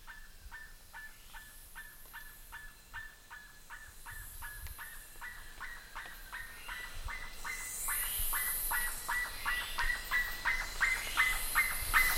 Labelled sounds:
Cauca Guan (Penelope perspicax)
- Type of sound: alarm call